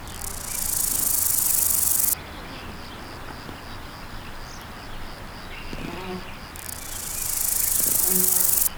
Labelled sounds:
Pantel's Grasshopper (Omocestus panteli)
- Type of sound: calling song
- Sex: male
- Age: adult
- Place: (Andalucia), Doñana National park, surroundings Palacio de Doñana, Spain
- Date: 2014-05-12